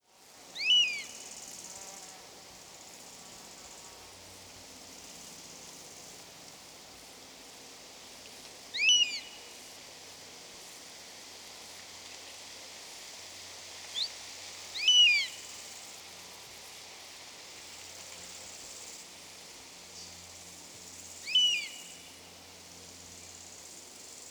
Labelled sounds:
European Honey Buzzard (Pernis apivorus)
- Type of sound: flight call
- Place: Saint-Léger-la-Montagne, Haute-Vienne, Nouvelle-Aquitaine, France
- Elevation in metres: 600
- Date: 2020-08-14 17:35